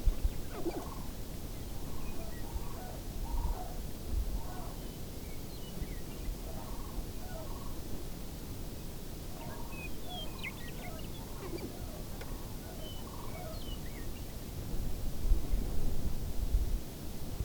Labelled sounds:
Sharp-tailed Grouse (Tympanuchus phasianellus)